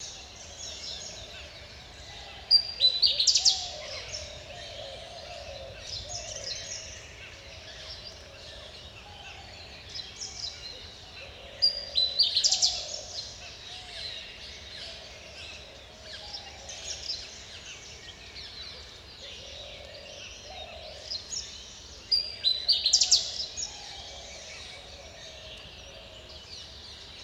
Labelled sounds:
Pale-footed Bush Warbler (Urosphena pallidipes)
- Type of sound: song
- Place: Karwapani-Asarori Fireline, Dehradun, Uttarakhand, India
- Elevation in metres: 600
- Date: 2019-04-16 06:30